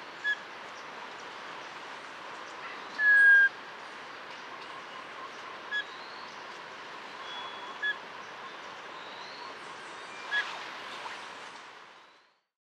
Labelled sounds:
Golden-browed Chlorophonia (Chlorophonia callophrys)